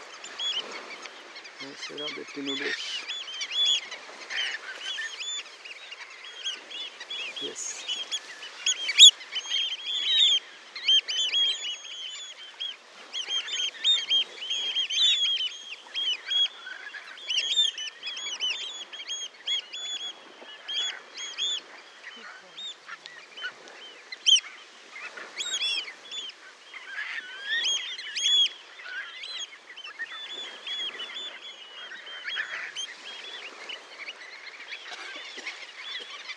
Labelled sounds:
Black-tailed Godwit (Limosa limosa)
- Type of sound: flight call